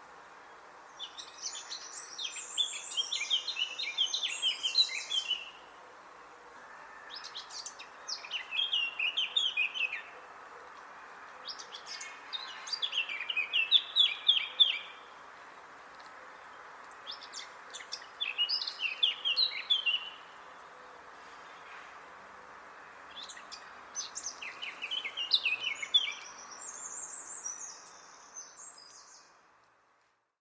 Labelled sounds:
Eurasian Blackcap (Sylvia atricapilla)
- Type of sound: song